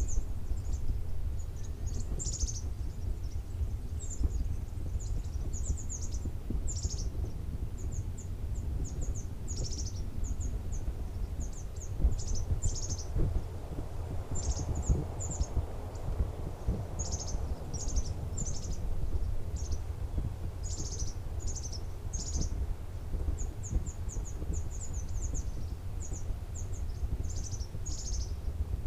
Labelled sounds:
European Serin (Serinus serinus)
- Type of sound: call